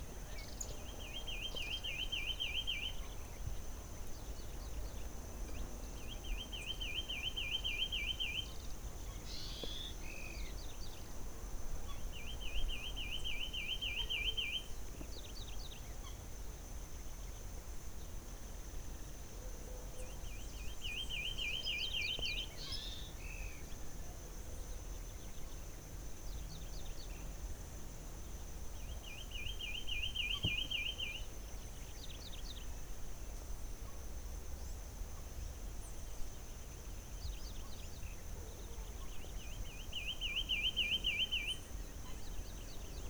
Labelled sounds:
Lemon-chested Greenlet (Hylophilus thoracicus)
- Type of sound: song
- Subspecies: thoracicus
- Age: adult
- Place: Rio João Mendes, Niterói, Rio de Janeiro, Brazil
- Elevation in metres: 0
- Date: 2020-02-28 08:30